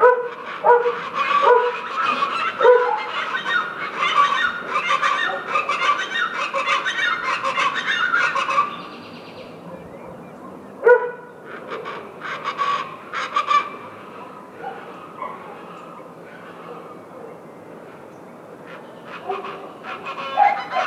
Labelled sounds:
Plain Chachalaca (Ortalis vetula)
- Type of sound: song